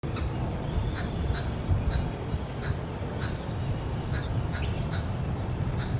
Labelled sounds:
Green Wood Hoopoe (Phoeniculus purpureus)
- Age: adult
- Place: Lomé, Golfe, Maritime Region, Togo
- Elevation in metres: -10
- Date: 2021-05-02 16:30
- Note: Bird perched low in tree, fanned its tail